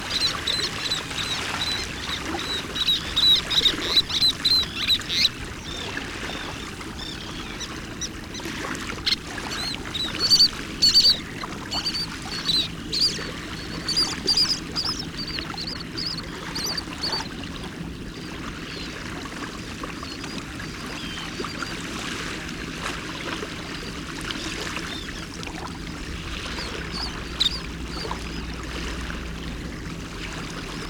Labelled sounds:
Least Tern (Sternula antillarum)
- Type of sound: flight call
- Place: Chatham, Barnstable County, Massachusetts, United States
- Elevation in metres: 0
- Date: 2001-08-16
- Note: Least tern calls ... not filtered ... parabolic ... downloaded in mono